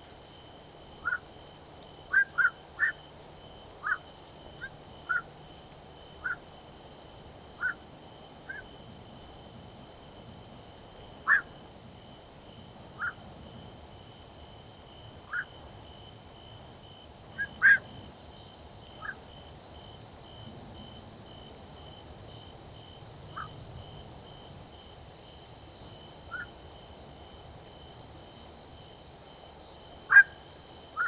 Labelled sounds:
Black-crowned Night Heron (Nycticorax nycticorax)